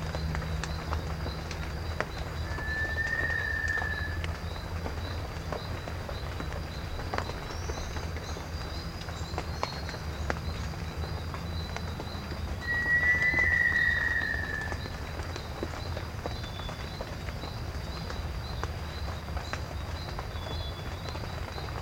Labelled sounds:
Little Tinamou (Crypturellus soui)
- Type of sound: song